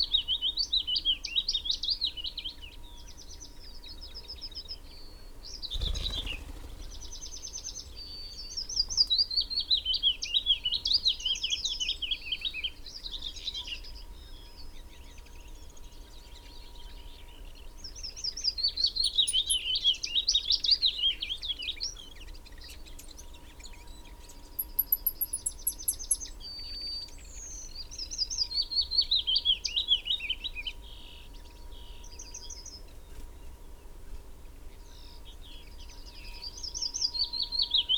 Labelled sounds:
Willow Warbler (Phylloscopus trochilus)
- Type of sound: song